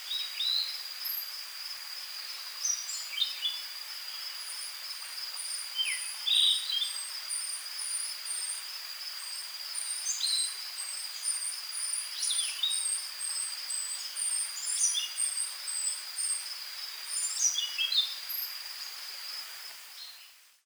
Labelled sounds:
Olive-striped Flycatcher (Mionectes olivaceus)
- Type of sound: song